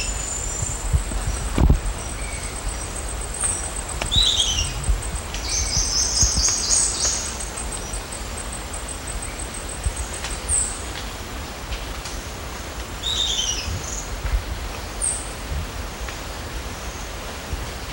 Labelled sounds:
Scaled Antbird (Drymophila squamata)
- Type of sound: song